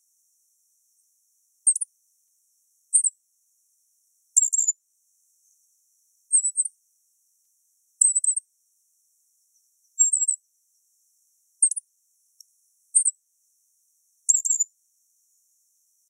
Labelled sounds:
Black-masked Finch (Coryphaspiza melanotis)
- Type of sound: song